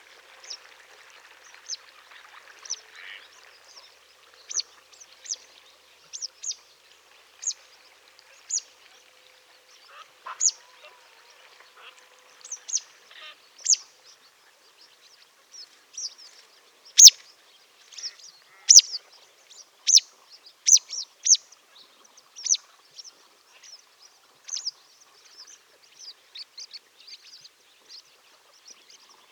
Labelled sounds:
Citrine Wagtail (Motacilla citreola)
- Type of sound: flight call
- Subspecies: citreola
- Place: Durgun, Khovd, Mongolia
- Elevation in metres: 1200
- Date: 2022-09-03 09:00